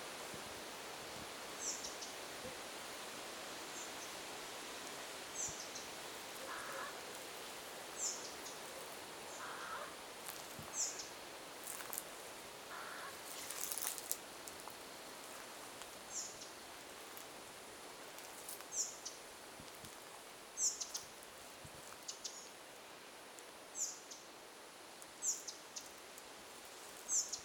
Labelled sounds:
Spotted Flycatcher (Muscicapa striata)
- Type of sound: alarm call